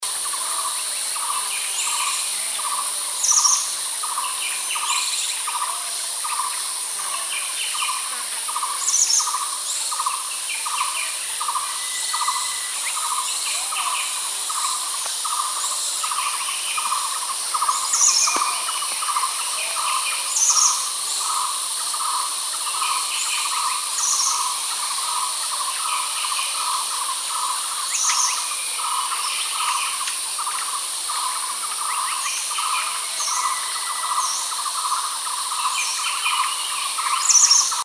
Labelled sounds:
Blue-throated Barbet (Psilopogon asiaticus)
- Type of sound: song
- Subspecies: davisoni
- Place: Kaeng Krachan National Park, Panoenthung Campsite, Km 30-32, Phetchaburi, Thailand
- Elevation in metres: 925
- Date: 2012-01-25
- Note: Two distant birds